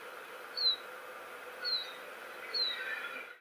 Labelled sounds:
Eurasian Siskin (Spinus spinus)
- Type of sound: call, flight call
- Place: El Prat de Llobregat, Spain
- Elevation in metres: -1840
- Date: 2019-11-07 8:50